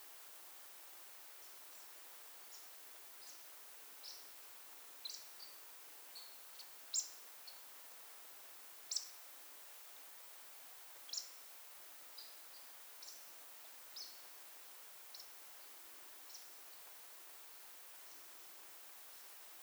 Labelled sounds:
Eurasian Woodcock (Scolopax rusticola)
- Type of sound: flight call
- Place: Arrondissement de Pontarlier (near Chaux-Neuve), Doubs, Bourgogne-Franche-Comté, France
- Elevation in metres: 1200
- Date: 2024-04-12 20:30
- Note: Two birds, pursuit flight